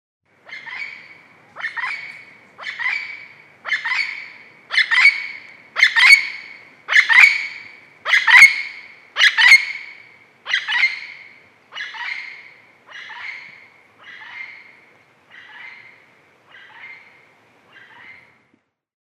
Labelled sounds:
Orange-winged Amazon (Amazona amazonica)
- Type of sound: flight call, song
- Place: Estrada da Mineradora Sinop, Mato Grosso, Brazil
- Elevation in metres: 320
- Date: 2016-07-31 08:00